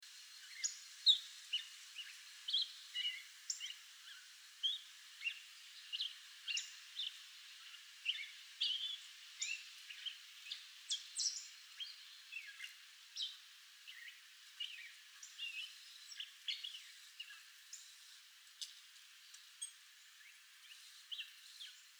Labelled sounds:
Black-headed Grosbeak (Pheucticus melanocephalus)
- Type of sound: subsong
- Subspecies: melanocephalus
- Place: Leslie Canyon National Wildlife Refuge, Cochise County, Arizona, United States
- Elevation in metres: 1400
- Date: 2022-09-06 09:38